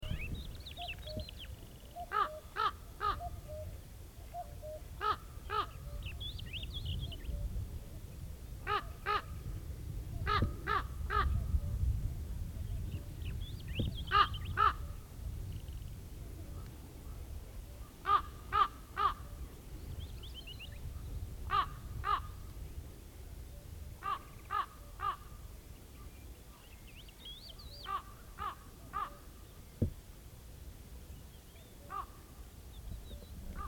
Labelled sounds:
Northern Raven (Corvus corax)
- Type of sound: song
- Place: Sierra de Béjar (near La Calzada de Béjar), Salamanca, Castilla y León, Spain
- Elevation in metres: 800
- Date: 2022-04-24 19:00